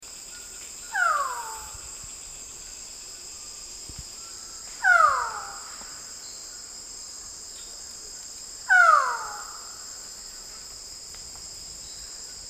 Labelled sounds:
Collared Forest Falcon (Micrastur semitorquatus)
- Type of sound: call
- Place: Manu Wildlife Center, Peru
- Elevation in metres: 250
- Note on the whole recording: immature bird; after playback of his own call